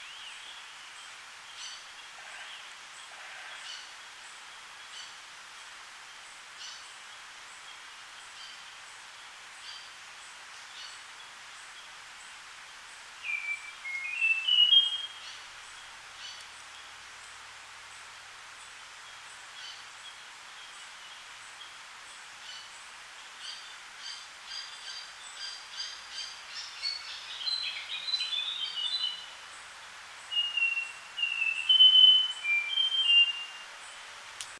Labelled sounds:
Lesser Ground Robin (Amalocichla incerta)
- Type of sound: song